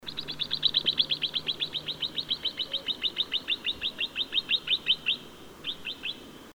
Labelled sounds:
Eastern Rock Nuthatch (Sitta tephronota)
- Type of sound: song
- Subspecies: tephronota
- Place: Tadzhyzaray, Kazakhstan
- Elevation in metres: 815
- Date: 2011-04-20 08:11
- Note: part 1